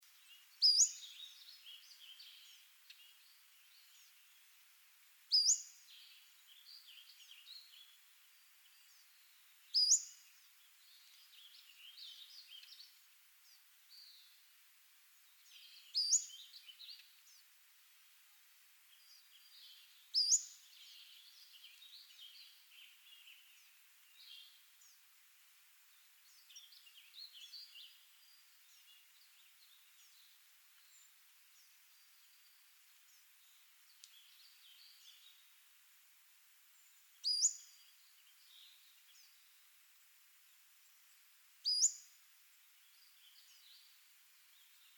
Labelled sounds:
Pacific-slope Flycatcher (Empidonax difficilis)
- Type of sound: male position notes
- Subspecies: difficilis
- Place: Mirror Lake, Yosemite National Park, California, United States
- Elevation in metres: 1200
- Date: 1995-07-06